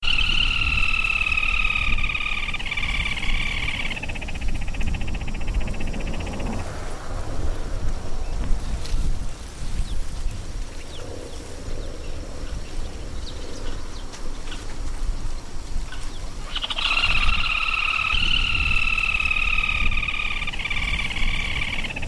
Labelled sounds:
Red-and-white Crake (Laterallus leucopyrrhus)
- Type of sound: flight call, song
- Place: Estrada do Balneário, PARNA Lagoa do Peixe, Mostardas, Rio Grande do Sul, Brazil
- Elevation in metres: 0
- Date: 2014-01-26 10:30
- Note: In Scirpus giganteus marsh